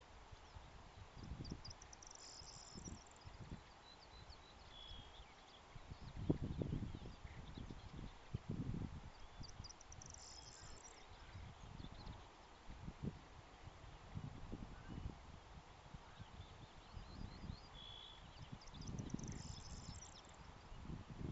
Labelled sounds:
Corn Bunting (Emberiza calandra)
- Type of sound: song
- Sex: male
- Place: Cheboksarskiy rayon, Chuvashia, Russian Federation
- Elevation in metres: 80
- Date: 2013-05-22 10:00